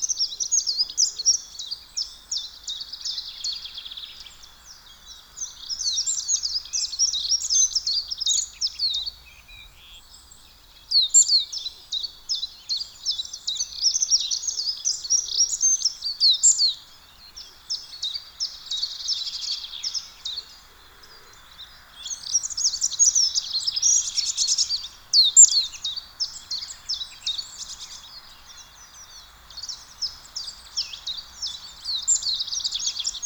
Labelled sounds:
Dunnock (Prunella modularis)